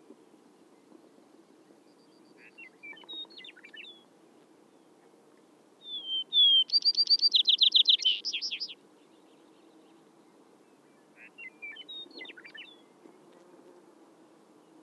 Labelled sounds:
Vesper Sparrow (Pooecetes gramineus)
- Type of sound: song